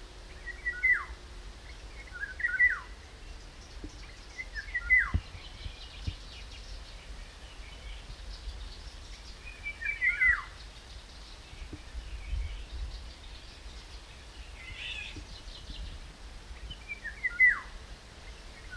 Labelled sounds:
Eurasian Golden Oriole (Oriolus oriolus)
- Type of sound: song